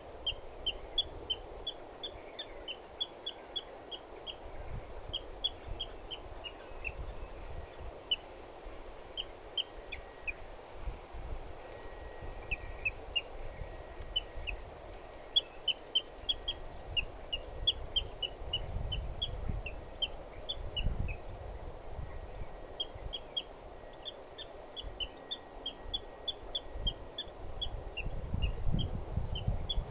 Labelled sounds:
Water Rail (Rallus aquaticus)
- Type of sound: call